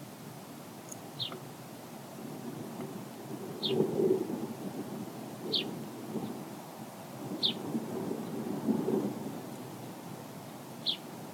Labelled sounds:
Eurasian Tree Sparrow (Passer montanus)
- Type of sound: call